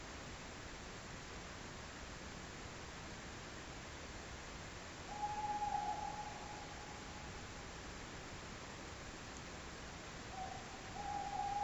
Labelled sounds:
Tawny Owl (Strix aluco)
- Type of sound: song